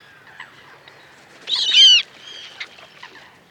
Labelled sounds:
Black-headed Gull (Chroicocephalus ridibundus)
- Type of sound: flight call
- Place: Capheaton, Northumberland, England, United Kingdom
- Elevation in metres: 190
- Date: 1997-09-27 08:00
- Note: aggression call chasing con-specific in flight